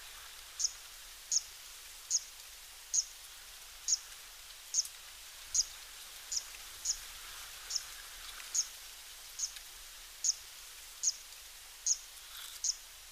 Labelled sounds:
Zitting Cisticola (Cisticola juncidis)
- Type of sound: flight call